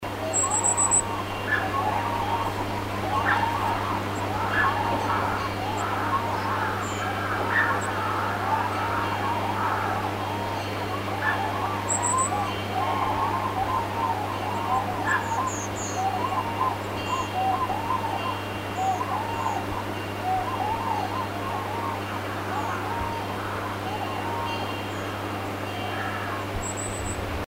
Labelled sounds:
Yellow-browed Tit (Sylviparus modestus)
- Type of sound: call
- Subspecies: modestus
- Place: Bhutan Phobjika Valley, Wangdu Phodrang, Bhutan
- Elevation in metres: 2900
- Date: 2012-11-09 07:00